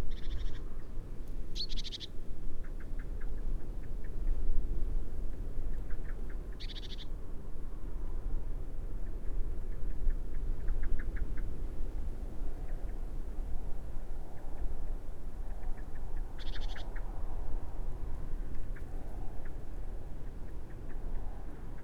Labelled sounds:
Great Tit (Parus major)
- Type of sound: call